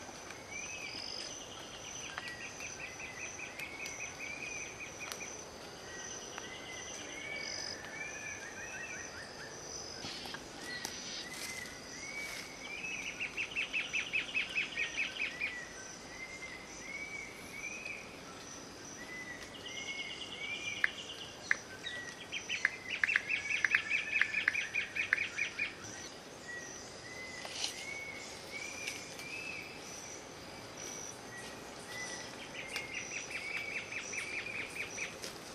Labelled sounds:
Straight-billed Woodcreeper (Dendroplex picus)
- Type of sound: song
- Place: Trilha do rio - Flona de Carajás - Parauapebas, Pará, Brazil
- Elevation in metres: 150
- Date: 2023-09-07 6:13